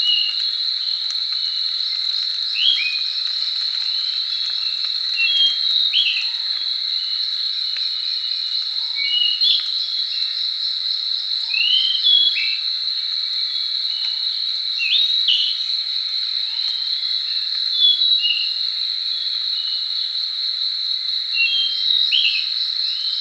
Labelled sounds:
Ryukyu Flycatcher (Ficedula owstoni)
- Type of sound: song